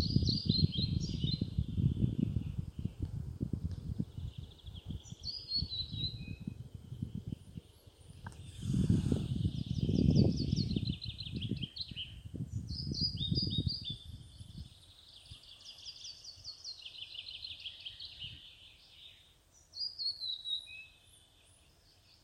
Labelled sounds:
European Pied Flycatcher (Ficedula hypoleuca)
- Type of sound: song